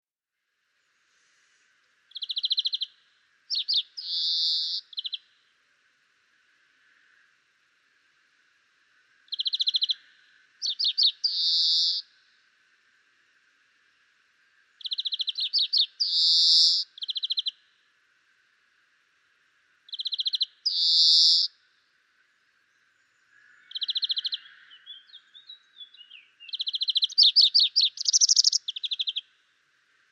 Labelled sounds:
European Greenfinch (Chloris chloris)
- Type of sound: song
- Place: Merelbeke (tuin), Oost-Vlaanderen, Belgium
- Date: 2007-05-29 07:45